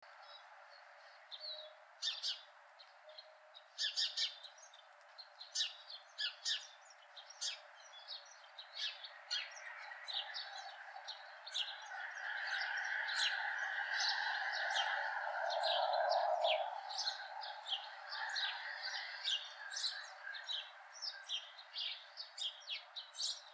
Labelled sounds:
Eurasian Tree Sparrow (Passer montanus)
- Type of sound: call, song
- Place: Bobingen / Schwettinger -in Bayern, Germany
- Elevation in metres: 516
- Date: 2020-01-04 11:00